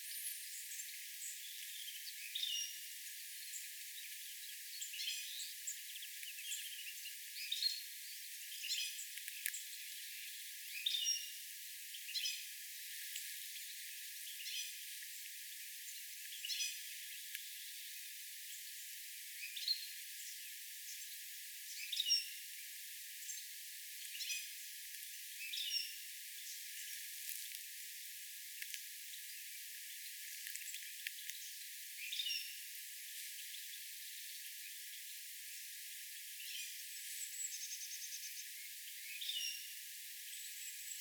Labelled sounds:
European Goldfinch (Carduelis carduelis)